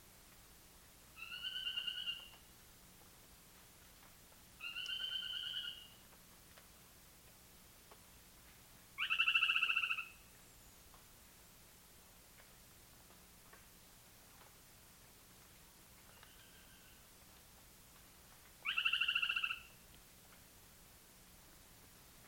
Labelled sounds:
Narino Tapaculo (Scytalopus vicinior)
- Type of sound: song